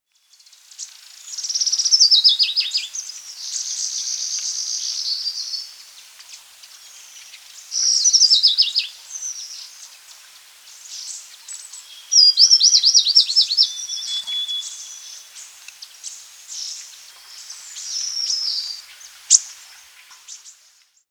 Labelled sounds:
Rufous-winged Fulvetta (Schoeniparus castaneceps)
- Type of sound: call, song
- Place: Namling, Bhutan
- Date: 1997-04-18